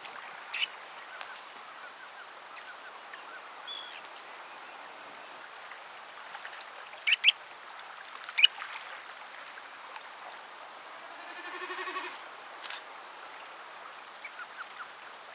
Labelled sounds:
Purple Sandpiper (Calidris maritima)